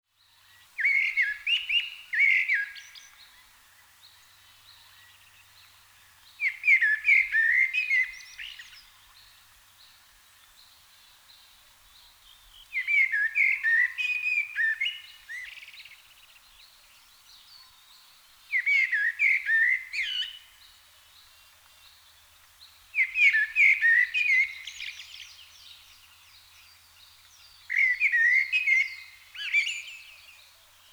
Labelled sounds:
Common Blackbird (Turdus merula)
- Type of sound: song
- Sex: male
- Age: adult
- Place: Hornborgasjön, Västra Götaland, Sweden
- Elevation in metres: 120
- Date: 1965-05-07 00:00